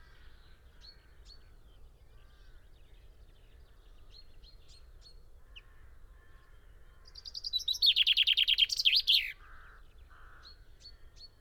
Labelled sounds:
Common Chaffinch (Fringilla coelebs)
- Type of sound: song